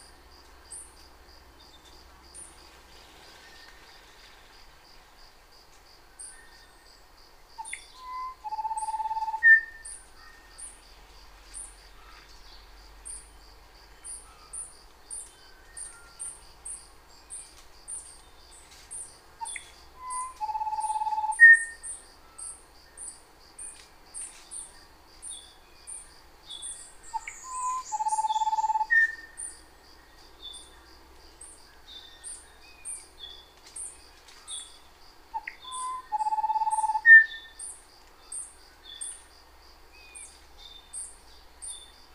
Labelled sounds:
Rufous-and-white Wren (Thryophilus rufalbus)
- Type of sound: song